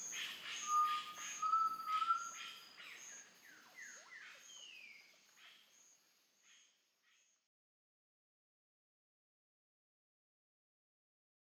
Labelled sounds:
Undulated Tinamou (Crypturellus undulatus)
- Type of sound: song